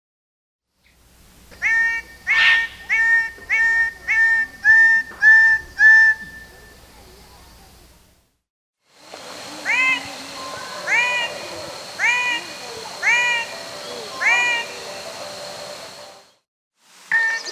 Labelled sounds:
Blue Bird-of-paradise (Paradisaea rudolphi)
- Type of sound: call, song
- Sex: male
- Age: adult
- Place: Tari village, Southern Highlands, Papua New Guinea
- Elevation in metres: 1775
- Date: 1993-10-05 07:30
- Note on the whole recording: A series of recordings from the same bird. A funeral procession was building up nearby, hence the voices